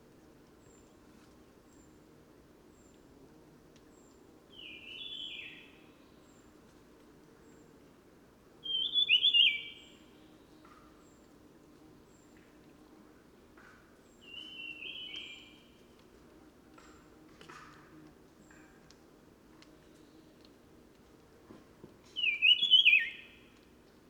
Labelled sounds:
Dusky Fulvetta (Schoeniparus brunneus)
- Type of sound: song